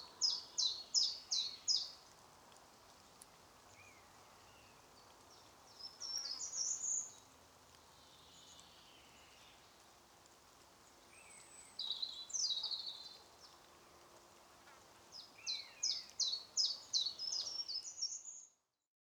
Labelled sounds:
Common Chiffchaff (Phylloscopus collybita)
- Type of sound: song